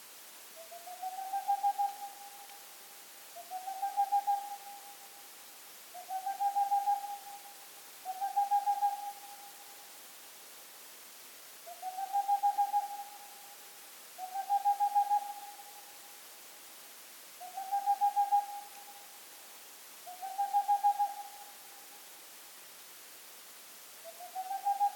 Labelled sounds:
Boreal Owl (Aegolius funereus)
- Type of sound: song